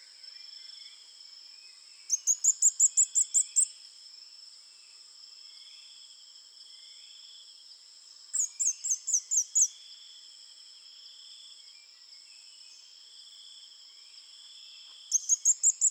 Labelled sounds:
Orange-bellied Flowerpecker (Dicaeum trigonostigma)
- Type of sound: song